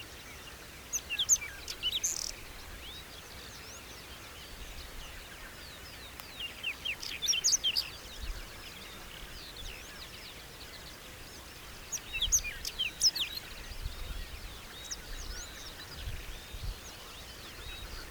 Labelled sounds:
Whinchat (Saxicola rubetra)
- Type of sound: song